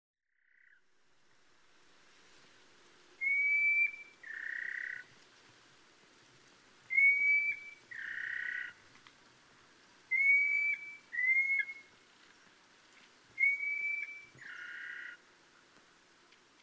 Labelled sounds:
Muisca Antpitta (Grallaria rufula)